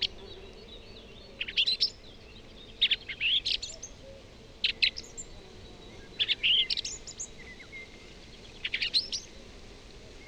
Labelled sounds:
Red-backed Shrike (Lanius collurio)
- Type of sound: song